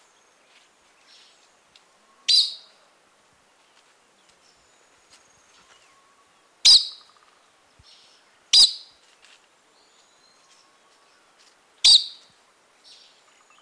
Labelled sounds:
Yellow-billed Blue Magpie (Urocissa flavirostris)
- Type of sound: call
- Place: Eaglenest WLS - Lama Camp, India
- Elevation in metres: 2300
- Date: 2017-03-07 07:30
- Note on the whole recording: Two birds up in tree and flying around, at forest edges around the camp